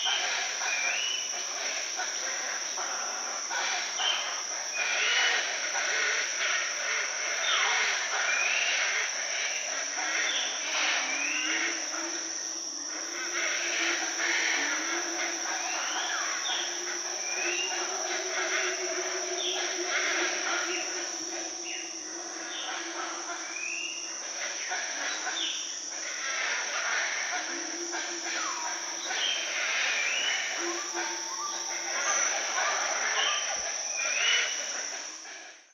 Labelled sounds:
Black Hornbill (Anthracoceros malayanus)
- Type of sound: call
- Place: Sungai Relau, Pahang, Malaysia
- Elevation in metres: 168
- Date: 2011-08-30 10:11
- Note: Replaces XC87048